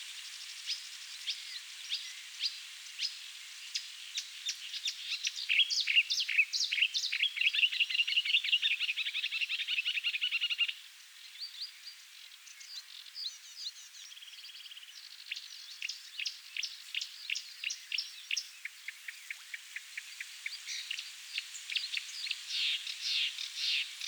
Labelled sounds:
Marsh Warbler (Acrocephalus palustris)
- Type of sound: song